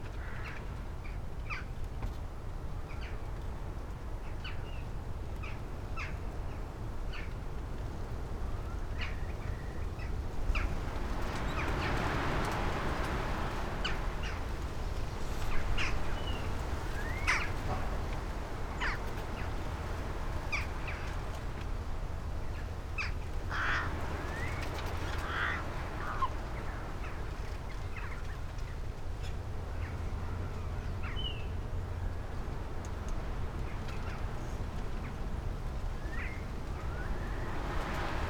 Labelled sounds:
Western Jackdaw (Coloeus monedula)
- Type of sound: call, flight call
- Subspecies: spermologus
- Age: adult
- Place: Ryedale District, (near Helperthorpe), North Yorkshire, England, United Kingdom
- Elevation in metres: 80
- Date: 2020-01-05 08:26
- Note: Jackdaw call ... SASS ... not filtered ... background noise ... taken from extended recording